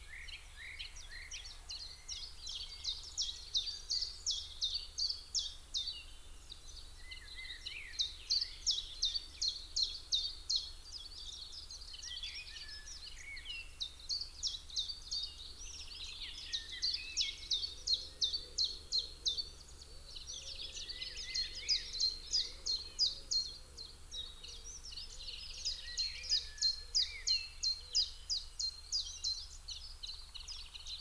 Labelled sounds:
Common Chiffchaff (Phylloscopus collybita)
- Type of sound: song